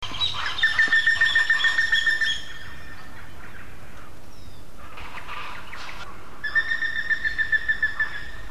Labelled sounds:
Plumbeous Ibis (Theristicus caerulescens)
- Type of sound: song
- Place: Pantanal do Miranda - MS, Brazil
- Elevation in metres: 100
- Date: 2010-05-19 8:42